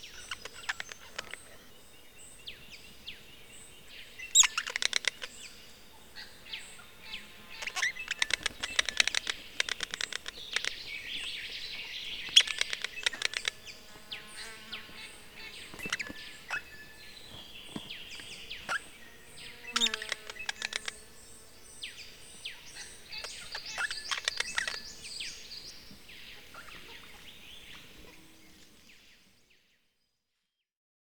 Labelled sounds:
Crimson Rosella (Platycercus elegans)
- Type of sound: call